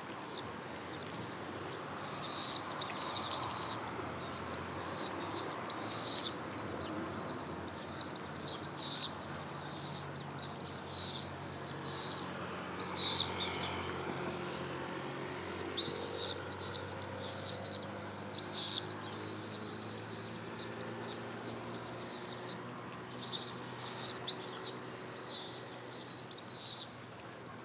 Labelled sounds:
Pallid Swift (Apus pallidus)
- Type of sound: flight call